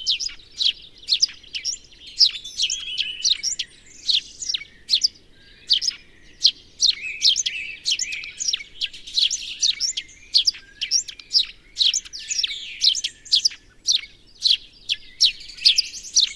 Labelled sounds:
Eurasian Tree Sparrow (Passer montanus)
- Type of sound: call